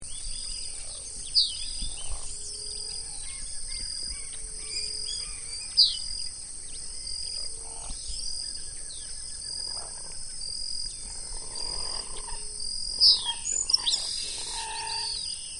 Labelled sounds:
Chestnut-capped Blackbird (Chrysomus ruficapillus)
- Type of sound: call, song
- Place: Brazil Reserva Ecológica de Guapi Açu (REGUA), RJ, Brazil
- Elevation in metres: 30
- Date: 2011-12-03 08:45